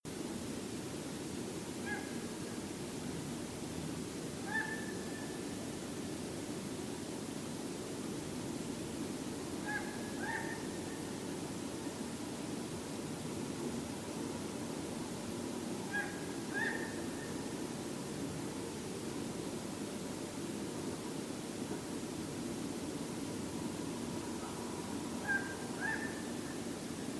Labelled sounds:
Tawny Owl (Strix aluco)
- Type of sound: call
- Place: Abrantes NFC1, Portugal
- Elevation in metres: 160
- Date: 2018-09-05 04:30